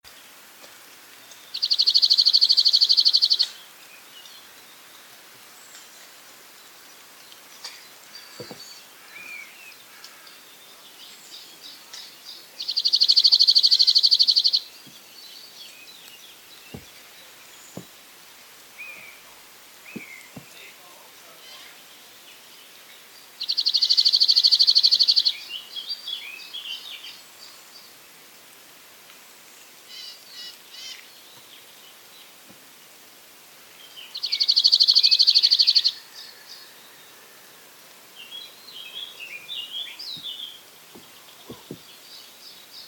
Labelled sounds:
Cirl Bunting (Emberiza cirlus)
- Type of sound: song
- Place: Buxières-sous-les-Côtes, Meuse, Grand Est, France
- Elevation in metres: 280
- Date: 2018-04-29 9:25